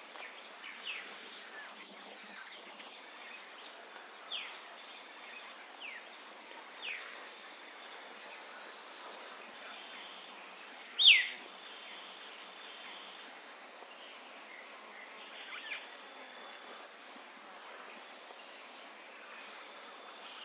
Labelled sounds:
Waller's Starling (Onychognathus walleri)